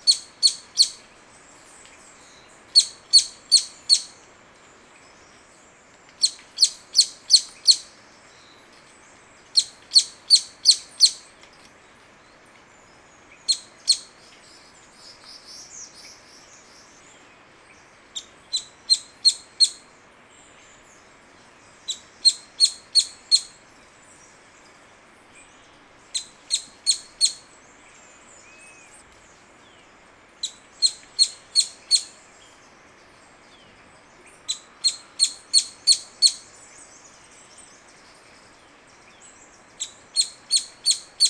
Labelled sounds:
Streak-capped Treehunter (Thripadectes virgaticeps)
- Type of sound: song